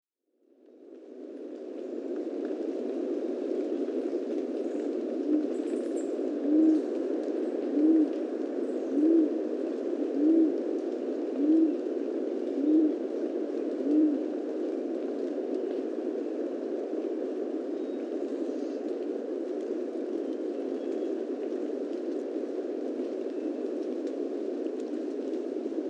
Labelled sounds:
Band-tailed Pigeon (Patagioenas fasciata)
- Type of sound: song
- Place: Providencia road, Cerro de la Muerte, San José, Costa Rica
- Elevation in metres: 2700
- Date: 2010-03-19 06:10
- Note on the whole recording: (Background: Streak-breasted Treehunter)